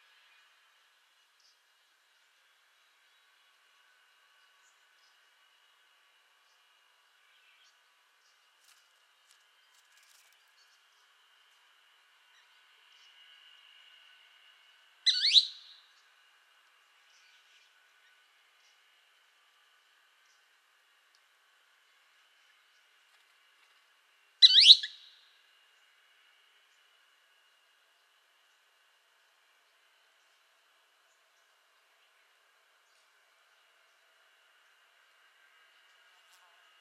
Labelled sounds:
Thick-billed Kingbird (Tyrannus crassirostris)
- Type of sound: call